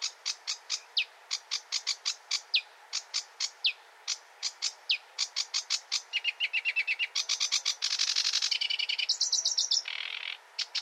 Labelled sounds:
Sedge Warbler (Acrocephalus schoenobaenus)
- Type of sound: song